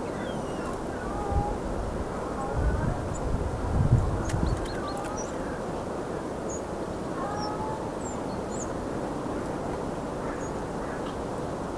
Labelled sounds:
Hawfinch (Coccothraustes coccothraustes)
- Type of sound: quiet song